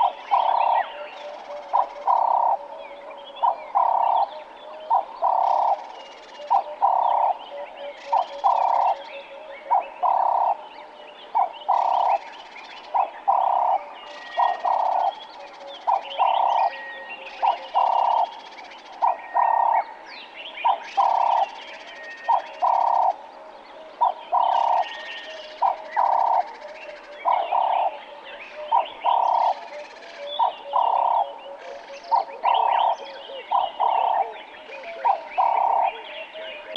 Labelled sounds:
Ring-necked Dove (Streptopelia capicola)
- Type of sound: song